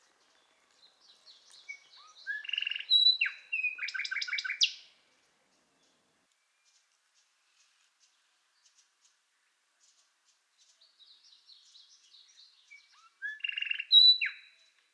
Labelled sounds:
Sinaloa Wren (Thryophilus sinaloa)